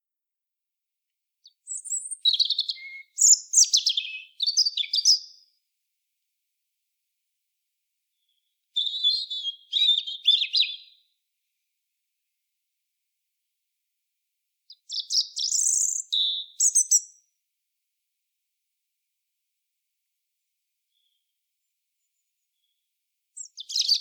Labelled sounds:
European Robin (Erithacus rubecula)
- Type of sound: song
- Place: Essen-Werden, Ruhrgebiet, Nordrhein-Westfalen, Germany
- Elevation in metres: 100
- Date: 2017-02-19 06:12